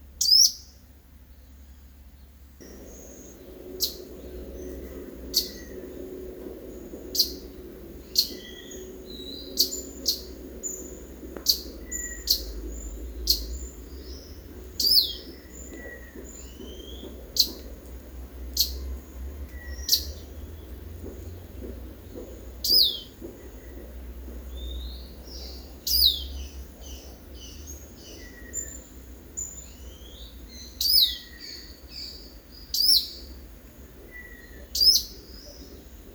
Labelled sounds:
Black-throated Antbird (Myrmophylax atrothorax)
- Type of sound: call